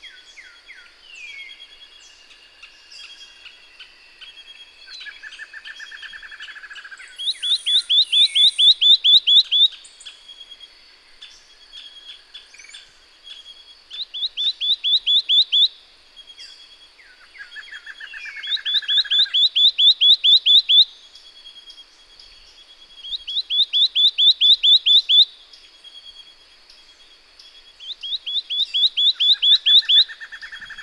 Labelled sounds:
Olivaceous Greenlet (Hylophilus olivaceus)
- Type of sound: song